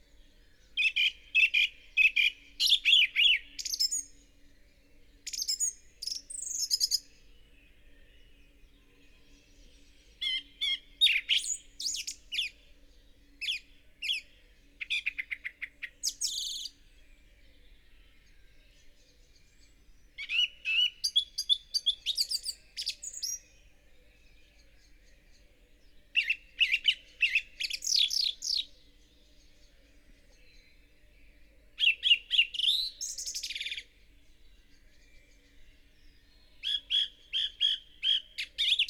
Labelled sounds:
Song Thrush (Turdus philomelos)
- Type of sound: song